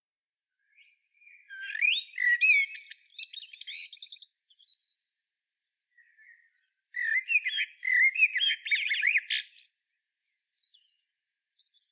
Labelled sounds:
Common Blackbird (Turdus merula)
- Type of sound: song
- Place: Essen-Werden, Ruhrgebiet, Nordrhein-Westfalen, Germany
- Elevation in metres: 90
- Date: 2017-03-04 05:47